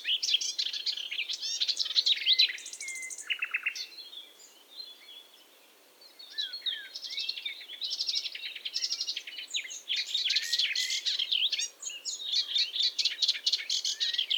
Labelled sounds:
Melodious Warbler (Hippolais polyglotta)
- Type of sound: song